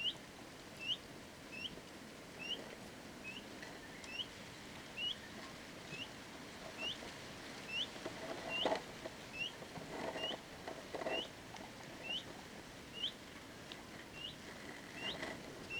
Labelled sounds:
Common Redstart (Phoenicurus phoenicurus)